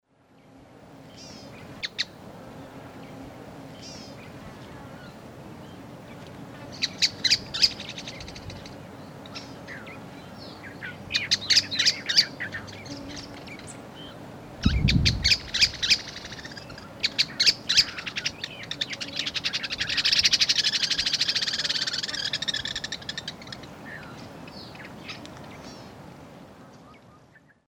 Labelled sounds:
Necklaced Spinetail (Synallaxis stictothorax)
- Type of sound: song
- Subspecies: stictothorax
- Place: Guayas: Salinas, Ecuador
- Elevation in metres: 10